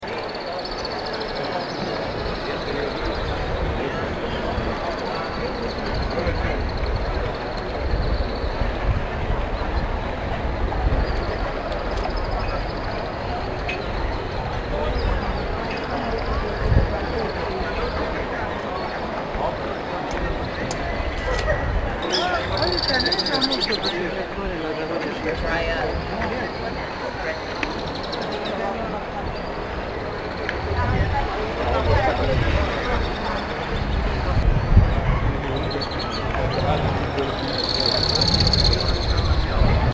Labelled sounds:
Alpine Swift (Tachymarptis melba)
- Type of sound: flight call
- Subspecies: melba
- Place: Dubrovnik, Općina Dubrovnik, Dubrovačko-neretvanska županija, Croatia
- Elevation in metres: 10
- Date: 2019-07-29 18:00
- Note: A flock of birds calling from varying heights above the harbour area in the Old Town. The are was very noisy because of the large number of people walking around the harbour